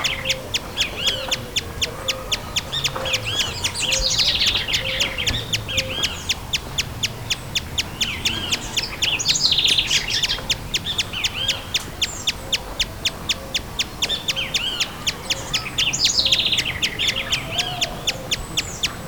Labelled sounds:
Sombre Hummingbird (Eupetomena cirrochloris)
- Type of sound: song